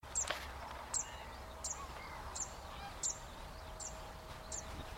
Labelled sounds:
Zitting Cisticola (Cisticola juncidis)
- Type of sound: song
- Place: Saintes-Maries-de-la-Mer, Bouches-du-Rhône, Provence-Alpes-Côte d'Azur, France
- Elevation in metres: 0
- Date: 2015-04-03 08:30